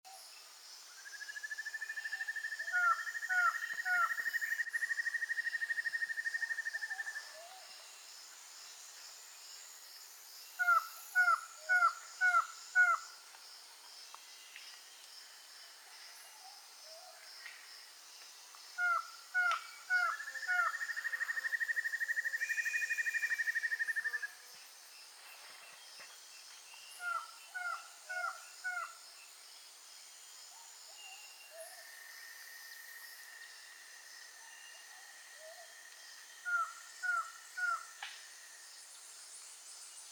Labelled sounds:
White-necked Puffbird (Notharchus hyperrhynchus)
- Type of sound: song
- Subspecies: hyperrhynchus
- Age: adult
- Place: below Sadiri Lodge, Bolivia
- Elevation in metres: 500
- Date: 2023-11-07 07:18
- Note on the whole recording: in response to playback; in the canopy; interval shortened at 0:55 by 20 seconds to remove partial annotation